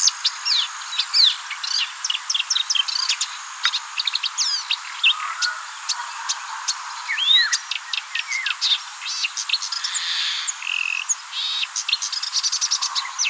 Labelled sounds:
Marsh Warbler (Acrocephalus palustris)
- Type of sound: song